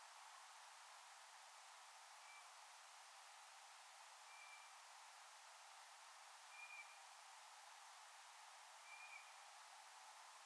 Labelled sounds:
European Golden Plover (Pluvialis apricaria)
- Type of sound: nocturnal flight call
- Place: Osona (near Prats de Lluçanès), Barcelona, Catalunya, Spain
- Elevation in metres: 700
- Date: 2022-01-26 01:27